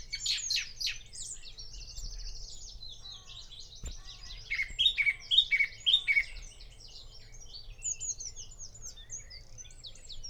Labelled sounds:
Song Thrush (Turdus philomelos)
- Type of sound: song